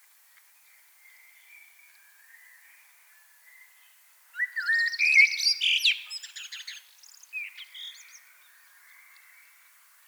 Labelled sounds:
Common Blackbird (Turdus merula)
- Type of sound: song